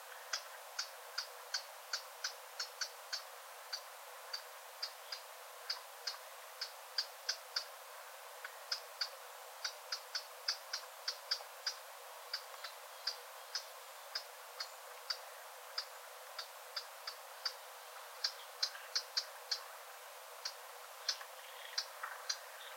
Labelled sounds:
Eurasian Blackcap (Sylvia atricapilla)
- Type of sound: alarm call